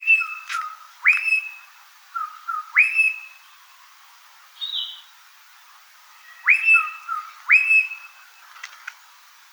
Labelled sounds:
Southern Boubou (Laniarius ferrugineus)
- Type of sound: song
- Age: adult
- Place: Kirstenbosch, Cape Town, South Africa
- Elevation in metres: 140
- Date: 2019-08-02 13:30
- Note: Highpass Filter (1500Hz and 24dB), amplified (-3,0dB) Think an unidentified bird is calling as well